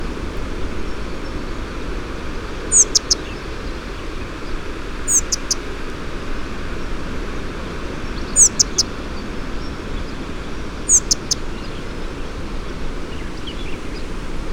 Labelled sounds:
Spotted Flycatcher (Muscicapa striata)
- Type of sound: call
- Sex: male
- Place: Ryedale District (near West Lutton), North Yorkshire, England, United Kingdom
- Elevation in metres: 100
- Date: 2010-07-11 06:33
- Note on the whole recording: Spotted flycatcher calls ... not filtered ... parabolic ... noisy background